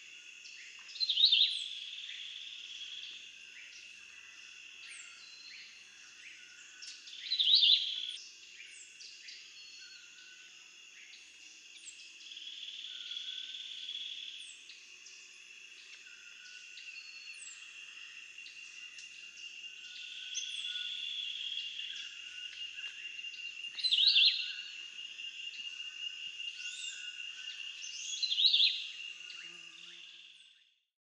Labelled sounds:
Buff-cheeked Greenlet (Pachysylvia muscicapina)
- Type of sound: song